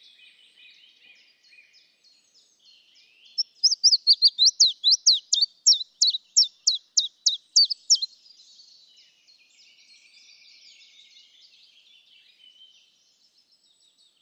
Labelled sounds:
Common Chiffchaff (Phylloscopus collybita)